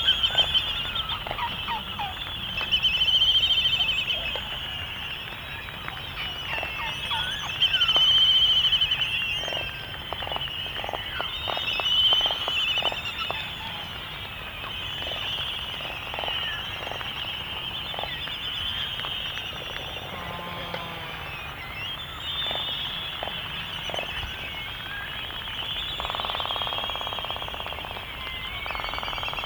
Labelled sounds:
Laysan Albatross (Phoebastria immutabilis)
- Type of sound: call
- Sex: female, male
- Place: Sand Island, Midway Atoll, United States
- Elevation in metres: 10
- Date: 1997-12-23 17:45
- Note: Laysan colony soundscape ... unfiltered ... open mic ... one point stereo ... the volume just went up ... various opinions why the birds all started performing so loudly ... they weren't saying